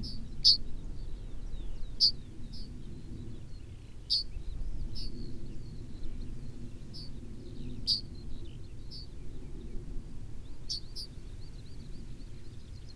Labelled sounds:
Yellowhammer (Emberiza citrinella)
- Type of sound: call